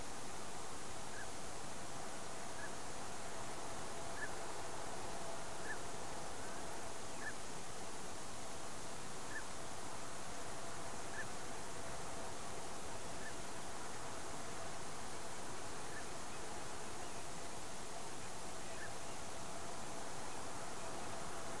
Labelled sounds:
Northern Pintail (Anas acuta)
- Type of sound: call
- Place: Tacumshin Lake (East End), County Wexford, Ireland
- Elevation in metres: 0
- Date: 2022-03-25 03:00